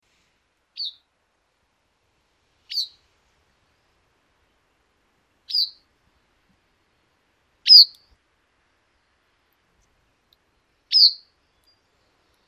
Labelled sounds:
Bicknell's Thrush (Catharus bicknelli)
- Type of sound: call
- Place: Cannon Mountain, Grafton Co., New Hampshire, United States
- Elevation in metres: 1200
- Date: 2010-06-08 04:30